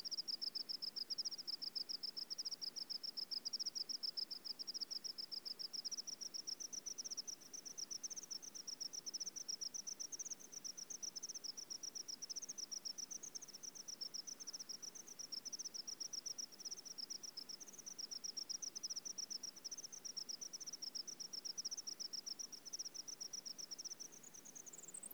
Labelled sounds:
Oceanic field cricket (Teleogryllus oceanicus)
- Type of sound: calling song